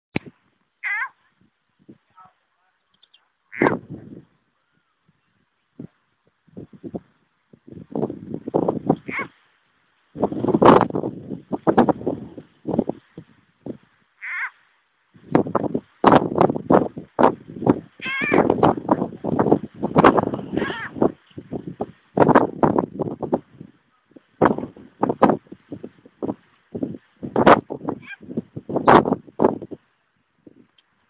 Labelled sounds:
Pheasant-tailed Jacana (Hydrophasianus chirurgus)
- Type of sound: call
- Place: palitana dem site bhavnagar gujarat, India
- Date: 2011-05-04